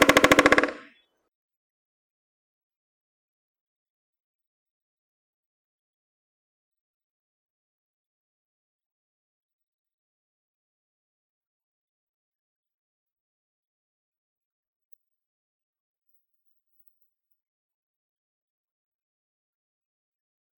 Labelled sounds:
Eurasian Three-toed Woodpecker (Picoides tridactylus)
- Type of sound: drumming